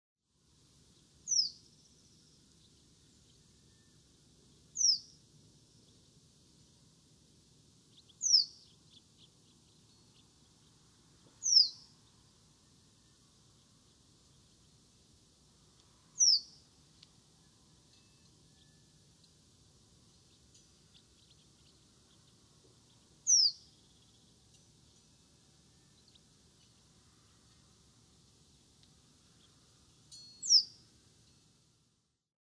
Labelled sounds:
Common Reed Bunting (Emberiza schoeniclus)
- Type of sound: call
- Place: Saeftinghe, Zeeland, Netherlands
- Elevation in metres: 0
- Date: 2019-12-29 11:30